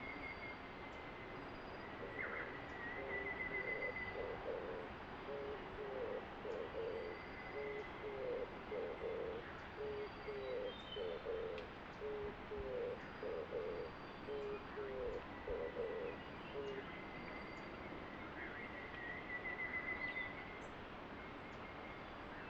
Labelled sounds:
Oriental Turtle Dove (Streptopelia orientalis)
- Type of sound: song
- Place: Fanlu Township, Chiayi County, Taiwan Province, Taiwan
- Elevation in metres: 1200
- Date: 2017-03-08 12:00